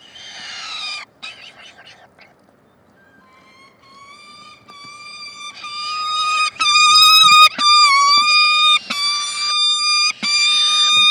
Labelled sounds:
Peregrine Falcon (Falco peregrinus)
- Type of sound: begging call